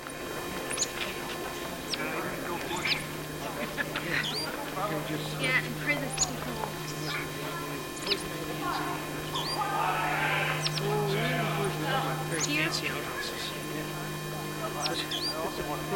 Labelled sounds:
Dark-eyed Junco (Junco hyemalis)
- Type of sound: song, subsong?
- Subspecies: carolinensis
- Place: Clingman's Dome Rd., Great Smoky Mountains National Park, North Carolina, United States
- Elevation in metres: 1600
- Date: 2014-04-21 15:30